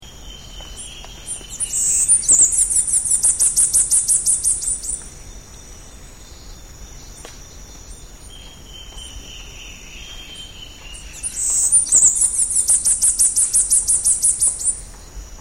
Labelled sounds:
Slate-colored Seedeater (Sporophila schistacea)
- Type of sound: song
- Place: Km 6 on road to Warnes, Riberalta, Beni, Bolivia
- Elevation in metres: 135
- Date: 1994-03-30 8:15
- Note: Strongest parts are distorted. I think that this was caused by the recording level of the recorder being too high